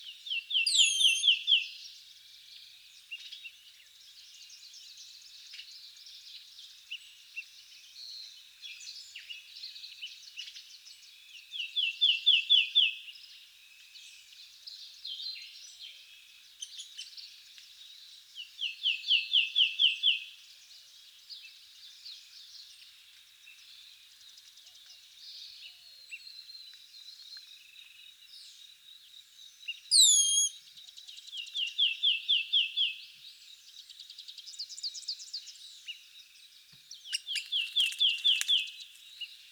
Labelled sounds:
Golden Vireo (Vireo hypochryseus)
- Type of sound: song
- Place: San Pablo Etla, San Pablo Etla, Oaxaca, Mexico
- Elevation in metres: 1800
- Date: 2023-05-11 06:50